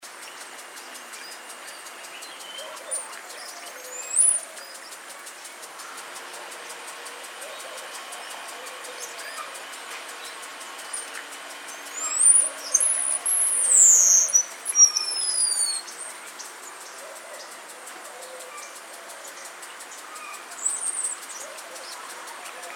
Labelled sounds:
Bronzed Cowbird (Molothrus aeneus)
- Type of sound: call, song
- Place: Hotel Mission los Angeles, Oaxaca City, Oaxaca, Mexico
- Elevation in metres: 1600
- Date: 2016-01-16 09:00
- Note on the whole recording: Natural vocalizations from a group of about 10-20 resting males (same as in XC301220) deep inside a Bouganvillia vine on hotel grounds. Sprinkler and other anthropomophic noises in the background